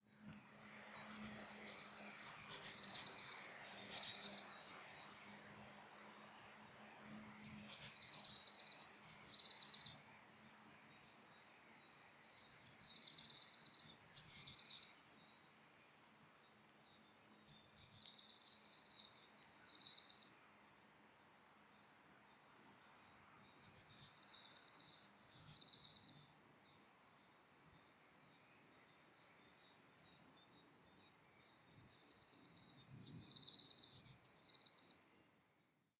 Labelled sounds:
Eurasian Blue Tit (Cyanistes caeruleus)
- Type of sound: song
- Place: Rue Eigenhuis, Belgium
- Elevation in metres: 90
- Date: 2013-04-12 06:30